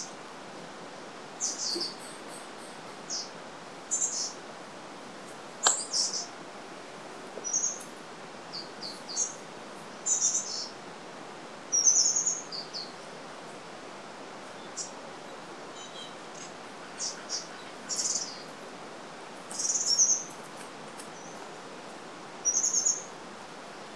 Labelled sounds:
White-bellied Erpornis (Erpornis zantholeuca)